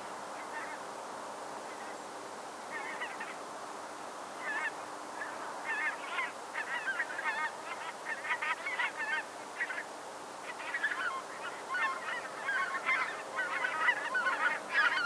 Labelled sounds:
Greater White-fronted Goose (Anser albifrons)
- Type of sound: nocturnal flight call